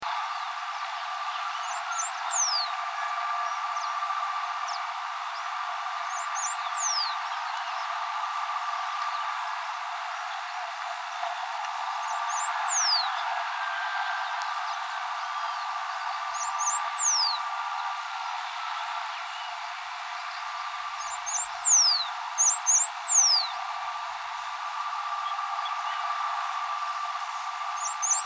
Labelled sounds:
Blue Finch (Porphyrospiza caerulescens)
- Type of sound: song
- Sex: male
- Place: Belo Horizonte, Minas Gerais, Brazil
- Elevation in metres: 1400
- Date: 2013-12-18 15:00